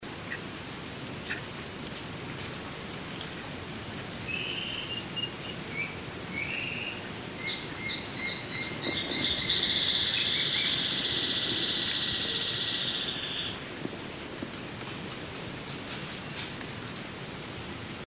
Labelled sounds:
Brown-rumped Tapaculo (Scytalopus latebricola)
- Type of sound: duet?
- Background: unidentified (high-pitched calls)
- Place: Magdalena: San Lorenzo ridge, Sierra Nevada de Santa Marta, Colombia
- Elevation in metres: 2580
- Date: 2007-02-04 07:10
- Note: Humid forest. Krabbe (2008) cut 5. Tape reference: B 464-466